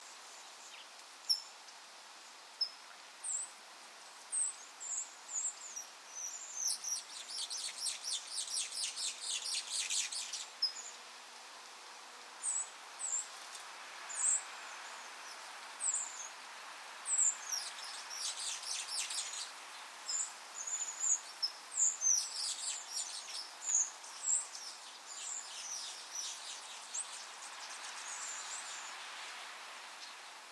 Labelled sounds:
California Towhee (Melozone crissalis)
- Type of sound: call
- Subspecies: crissalis
- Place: Ventura, California, United States
- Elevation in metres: 90
- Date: 2012-12-27 09:00
- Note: Various call types from a small group at a feeder